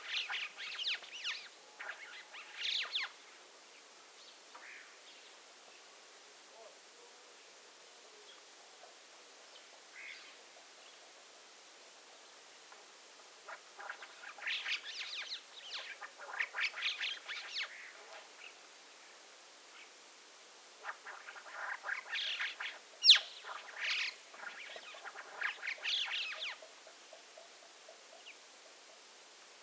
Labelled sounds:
Alpine Chough (Pyrrhocorax graculus)
- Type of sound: song